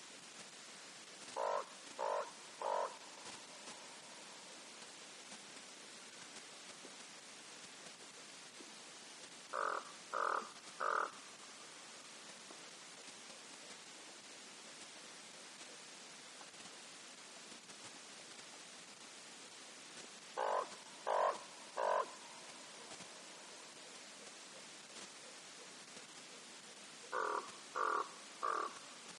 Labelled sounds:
Northern Raven (Corvus corax)
- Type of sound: flight call